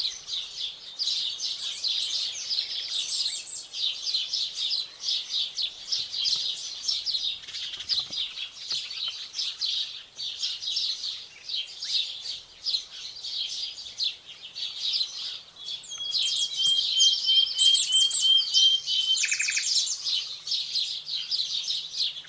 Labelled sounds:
House Sparrow (Passer domesticus)